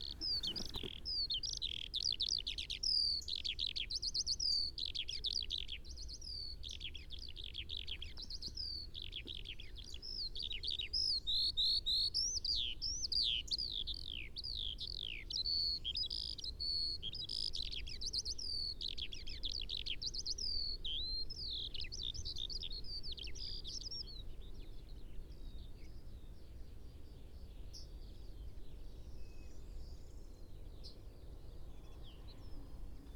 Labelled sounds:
Eurasian Skylark (Alauda arvensis)
- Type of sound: song
- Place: Ryedale District (near West Heslerton), North Yorkshire, England, United Kingdom
- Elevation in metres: 170
- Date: 2017-03-29 08:22